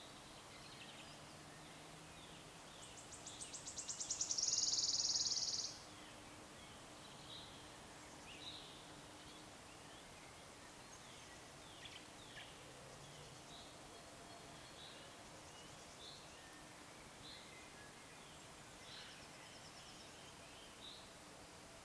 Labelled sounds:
Wood Warbler (Phylloscopus sibilatrix)
- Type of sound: song